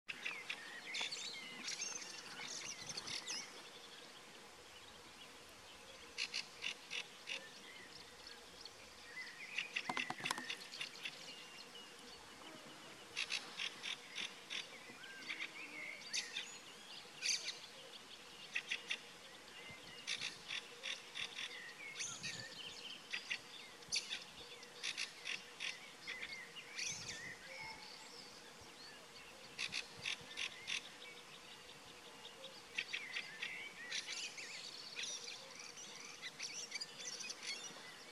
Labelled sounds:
Fieldfare (Turdus pilaris)
- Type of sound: song
- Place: Samostrzel, Poland
- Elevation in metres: 60
- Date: 2018-06-10 02:30
- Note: Probably only Great Reed Warbler, but not typilal for me :)